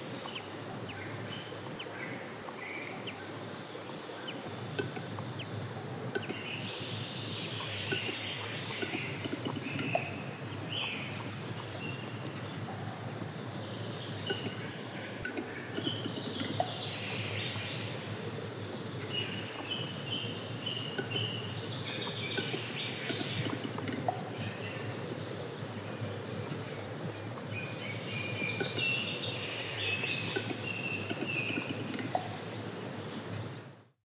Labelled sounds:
Western Capercaillie (Tetrao urogallus)
- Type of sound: song